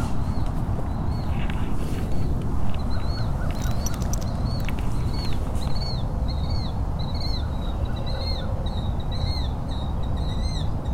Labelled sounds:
Killdeer (Charadrius vociferus)
- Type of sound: call